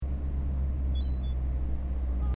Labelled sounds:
Iceland Gull (Larus glaucoides)
- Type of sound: call
- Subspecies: glaucoides
- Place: Shetland Islands, Scotland, United Kingdom
- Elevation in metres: 0
- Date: 2021-03-05 11:00
- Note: Call from one of three first-winters present